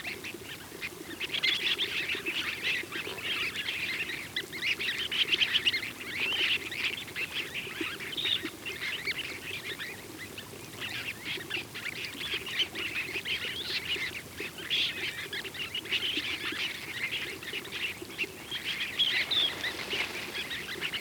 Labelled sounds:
Dunlin (Calidris alpina)
- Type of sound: call